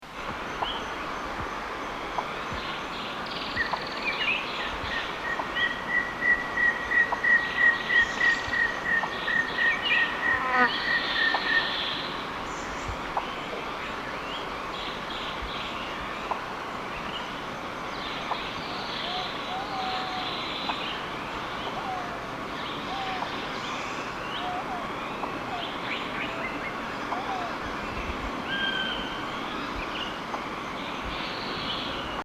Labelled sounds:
Green-billed Malkoha (Phaenicophaeus tristis)
- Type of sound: call
- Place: Seima Biodiversity Conservation Area, Cambodia
- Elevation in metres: 400
- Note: Chock call